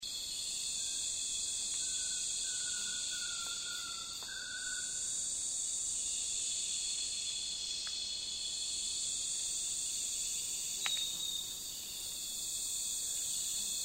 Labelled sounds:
Red-tailed Bristlebill (Bleda syndactylus)
- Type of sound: call
- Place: Ivindo, Ogooue-Ivindo, Gabon
- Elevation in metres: 550
- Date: 2018-09-29 16:30
- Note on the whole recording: Part of a series of recordings made in Gabon that I'm trying to Id the species on. Would appreciate any help or suggestions